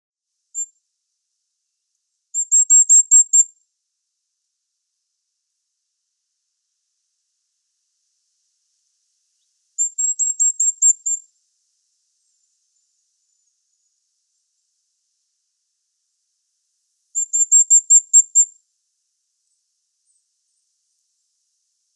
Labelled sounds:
Common Firecrest (Regulus ignicapilla)
- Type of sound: call
- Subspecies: ignicapilla
- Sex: male
- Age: adult
- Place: Gmina Stegna, Nowy Dwór Gdański County, Pomeranian Voivodeship, Poland
- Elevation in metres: 10
- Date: 2020-06-14 19:00